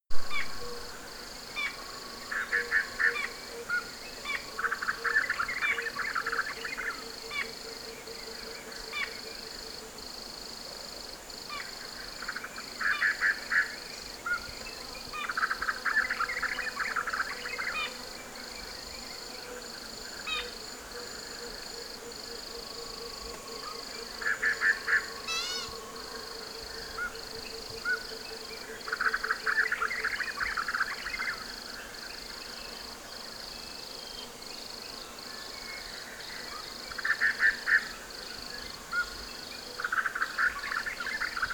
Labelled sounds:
Little Greenbul (Eurillas virens)
- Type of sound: song
- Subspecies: zanzibarica
- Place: Unguja Ukuu (western part of Jozani NP_rarely visited_includes birds from just outside the forest), Tanzania
- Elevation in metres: 35
- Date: 2021-02-02 08:23